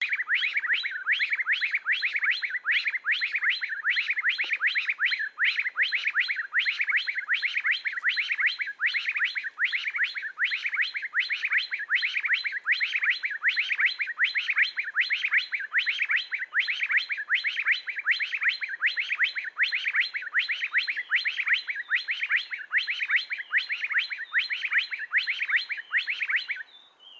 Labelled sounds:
Stone Partridge (Ptilopachus petrosus)
- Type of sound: song
- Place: Shai Hills, Ghana
- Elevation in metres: 50
- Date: 2022-12-29 08:00